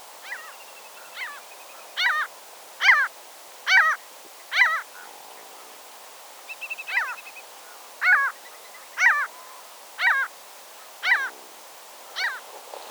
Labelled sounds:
Parasitic Jaeger (Stercorarius parasiticus)